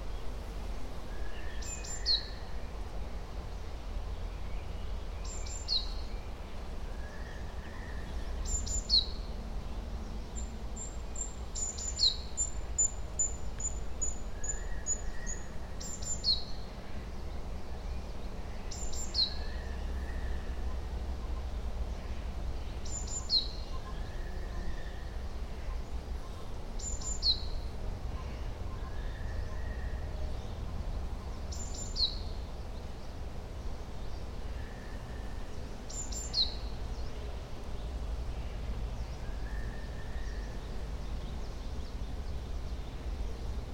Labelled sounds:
Japanese Tit (Parus minor)
- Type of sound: call